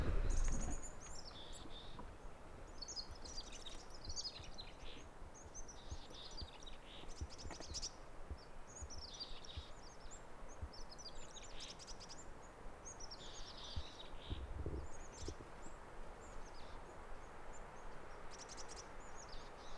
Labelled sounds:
Mountain Chickadee (Poecile gambeli)
- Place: Diamondfield Jack Campground, Cassia County, Idaho, United States
- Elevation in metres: 2100
- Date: 2021-05-09 11:30